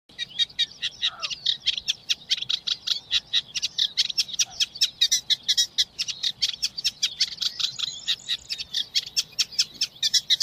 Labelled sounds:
Eurasian Reed Warbler (Acrocephalus scirpaceus)
- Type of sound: song
- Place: Brandenburg (near Heidesee), Brandenburg, Germany
- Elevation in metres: 30
- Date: 2017-05-15 04:51